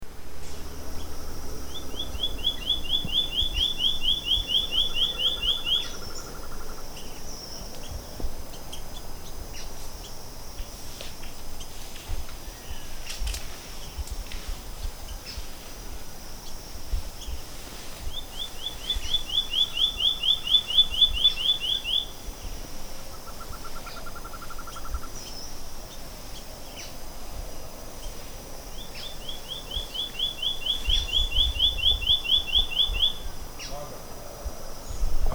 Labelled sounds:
Grey-chested Greenlet (Hylophilus semicinereus)
- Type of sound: song
- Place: São Miguel do Guamá, Pará, Brazil
- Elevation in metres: 10
- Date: 2012-11-13 06:30
- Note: FNJV 29665 - Casa da Floresta